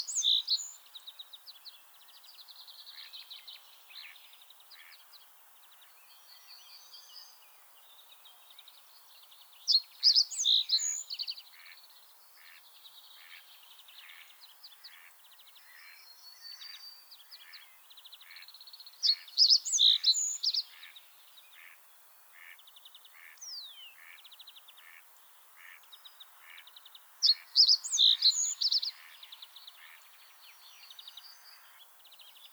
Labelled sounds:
Common Reed Bunting (Emberiza schoeniclus)
- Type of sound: song